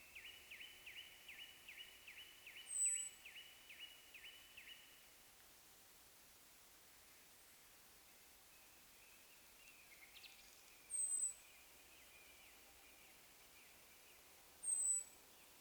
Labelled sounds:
Common Blackbird (Turdus merula)
- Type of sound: alarm call, call
- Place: Nanchez, Jura, Bourgogne-Franche-Comté, France
- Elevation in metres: 1000
- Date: 2021-03-27 05:00